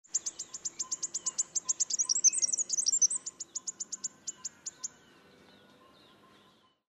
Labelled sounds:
Southern Double-collared Sunbird (Cinnyris chalybeus)